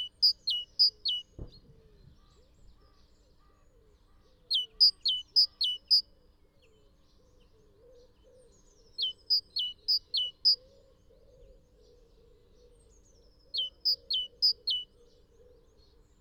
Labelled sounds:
Great Tit (Parus major)